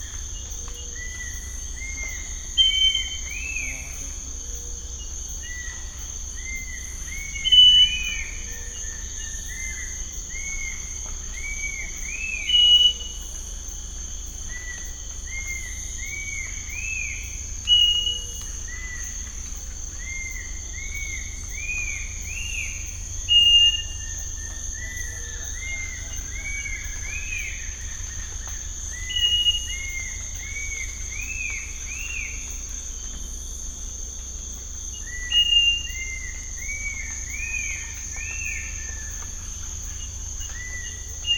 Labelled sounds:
Southern Nightingale-Wren (Microcerculus marginatus)
- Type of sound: song